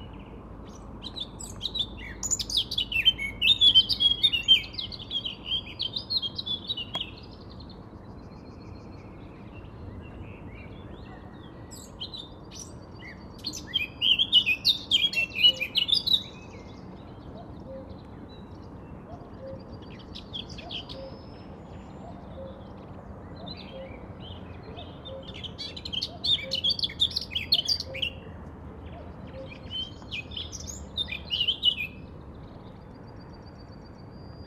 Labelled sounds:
Eurasian Blackcap (Sylvia atricapilla)
- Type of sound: song
- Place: Mykolaiv, Mykolaivs'kyi district, L'vivs'ka oblast, Ukraine
- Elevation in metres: 280
- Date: 2023-05-04 20:30